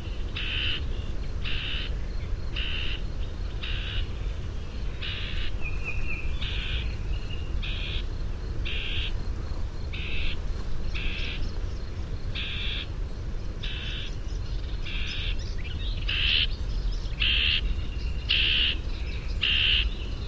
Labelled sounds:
Common Whitethroat (Curruca communis)
- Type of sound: alarm call